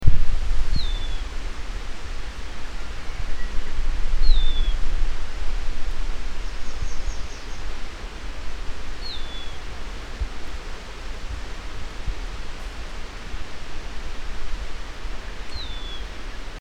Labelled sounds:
Golden-faced Tyrannulet (Zimmerius chrysops)
- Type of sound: song
- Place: Ibague, Tolima, Colombia
- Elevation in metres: 1700
- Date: 2008-02-17 09:55
- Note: They're split?